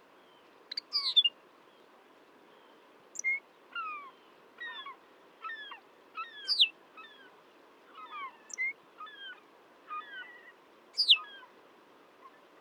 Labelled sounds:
Lapland Longspur (Calcarius lapponicus)